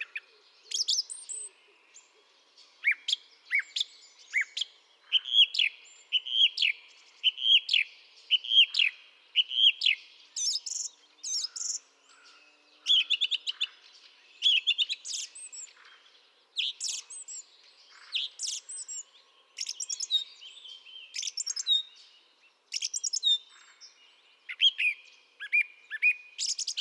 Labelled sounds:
Song Thrush (Turdus philomelos)
- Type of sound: song